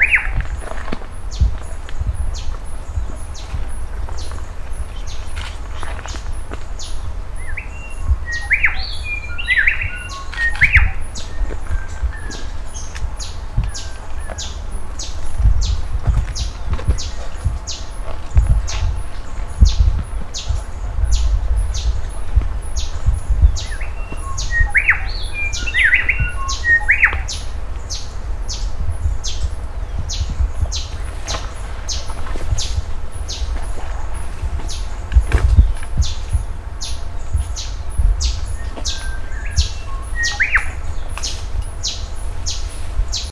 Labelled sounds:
Whiskered Wren (Pheugopedius mystacalis)
- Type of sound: song